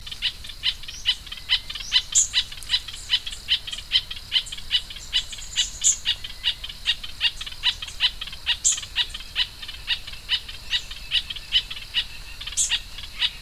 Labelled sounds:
Rufous-capped Spinetail (Synallaxis ruficapilla)
- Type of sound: song
- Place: Carmo road, Rio de Janeiro, Brazil
- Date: 2004-07-28 11:00
- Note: ID certainty 100%. (Archiv. tape 325 side B track 25 seq. C)